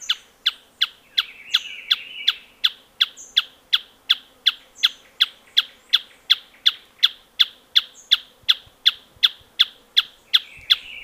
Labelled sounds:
Rock Tapaculo (Scytalopus petrophilus)
- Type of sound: song
- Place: Caraça Sanctuary Private Reserve, Catas Altas, Minas Gerais, Brazil
- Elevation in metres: 1300
- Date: 2015-08-08 13:00